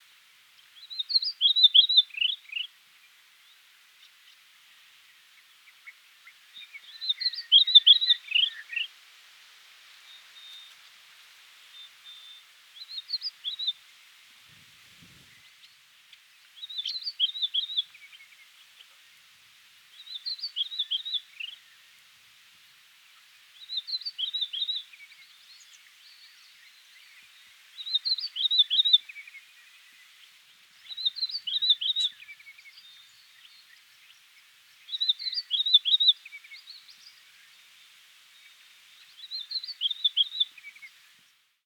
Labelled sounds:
Shy Heathwren (Hylacola cauta)
- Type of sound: song
- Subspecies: macrorhynchus
- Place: Mount Hope, Cobar Shire Council, New South Wales, Australia
- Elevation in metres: 180
- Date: 2017-09-14 15:30
- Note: Mallee